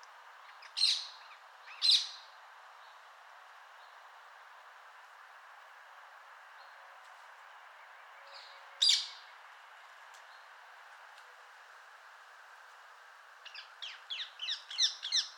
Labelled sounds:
Rose-ringed Parakeet (Psittacula krameri)
- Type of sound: call